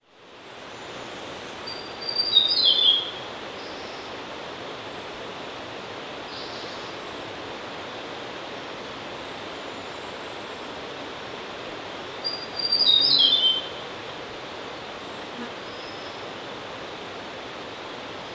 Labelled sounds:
Javan Tesia (Tesia superciliaris)
- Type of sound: call, song
- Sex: male
- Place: Gede Pangrango National Park, West Java Province, Java, Indonesia
- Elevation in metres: 1700
- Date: 2015-04-19 09:00